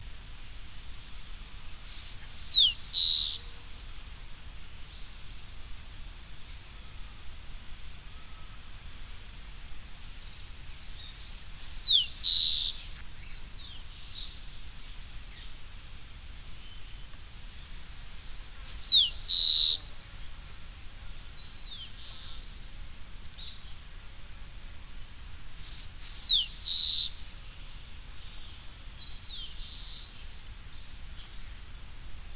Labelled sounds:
Rufous-collared Sparrow (Zonotrichia capensis)
- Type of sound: song
- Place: Sabana de Piedra - Santa Maria road, Monagas 800 -, Venezuela
- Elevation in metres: 1000
- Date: 2003-08-01 10:00